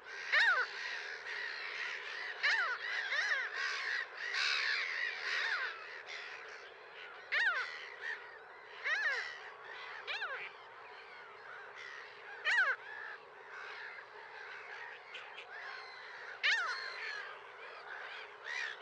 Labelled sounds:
Mediterranean Gull (Ichthyaetus melanocephalus)
- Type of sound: call